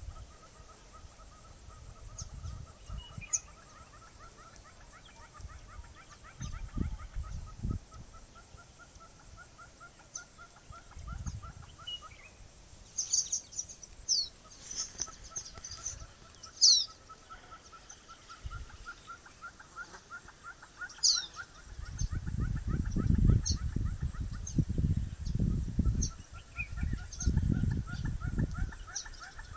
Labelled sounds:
Black-rumped Waxbill (Estrilda troglodytes)